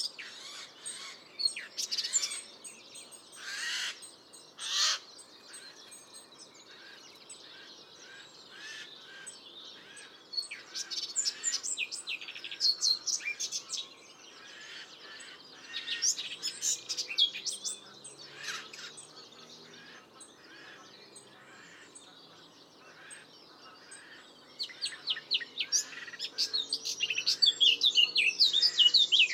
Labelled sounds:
Eurasian Blackcap (Sylvia atricapilla)
- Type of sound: song